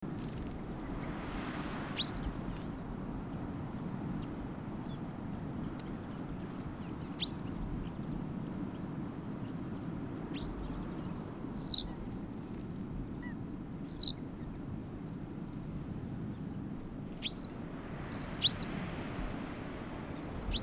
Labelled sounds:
Western Yellow Wagtail (Motacilla flava)
- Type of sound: call
- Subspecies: cinereocapilla
- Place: Ersa, Haute-Corse, Corsica, France
- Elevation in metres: 0
- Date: 2001-03-28 10:00